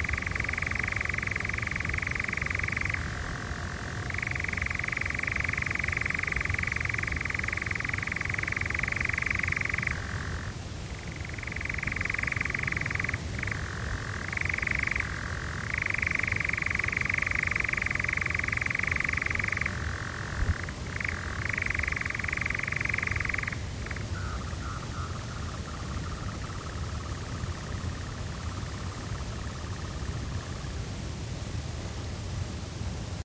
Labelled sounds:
European Nightjar (Caprimulgus europaeus)
- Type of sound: song